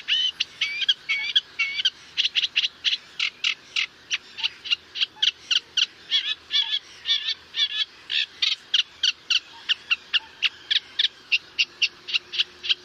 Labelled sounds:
African Reed Warbler (Acrocephalus baeticatus)
- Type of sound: song